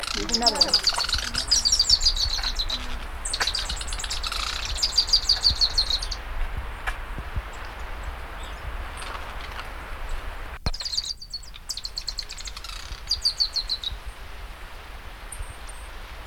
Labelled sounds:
Marcapata Spinetail (Cranioleuca marcapatae)
- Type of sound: duet
- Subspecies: marcapatae
- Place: Manu Andean Slope, Cuzco, Peru
- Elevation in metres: 1000
- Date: 1995-06-27
- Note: ID certainty 100%. (Archiv. tape 30 side A track 16 seq. A)